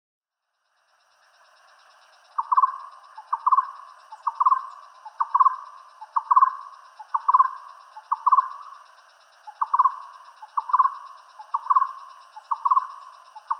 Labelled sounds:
Black-browed Barbet (Psilopogon oorti)
- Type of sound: song
- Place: Old road area. Fraser's Hill (Bukit Fraser), Pahang, Malaysia
- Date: 2014-05-26 17:00